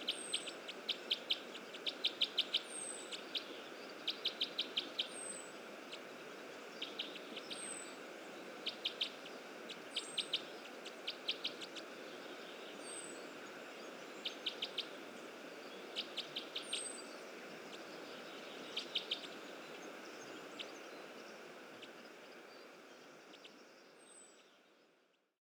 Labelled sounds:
Red Crossbill (Loxia curvirostra)